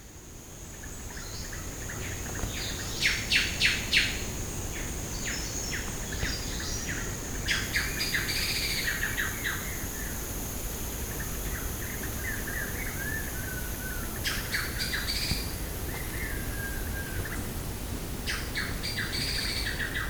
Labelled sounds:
Yellow-lored Bristlebill (Bleda notatus)
- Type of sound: call, song
- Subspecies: ugandae
- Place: Mabira Forest Reserve (The Rain Forest Lodge), Buikwe district, Uganda
- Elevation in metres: 1300
- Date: 2013-06-16 11:30
- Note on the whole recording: Probably 2 birds singing / calling